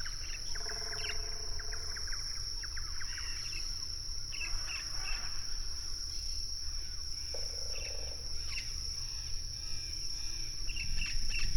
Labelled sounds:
Lineated Woodpecker (Dryocopus lineatus)
- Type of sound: drumming